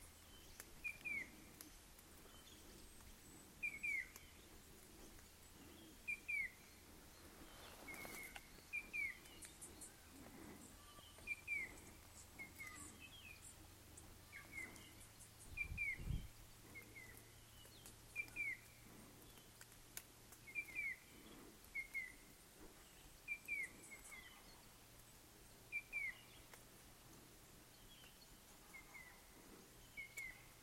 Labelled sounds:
Bolivian Antpitta (Grallaria cochabambae)
- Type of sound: song